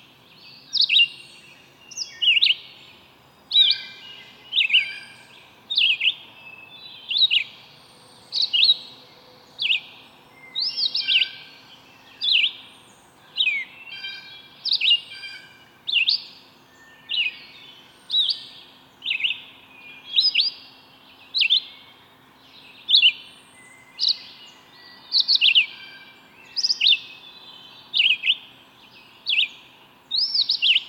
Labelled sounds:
Red-eyed Vireo (Vireo olivaceus)
- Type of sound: song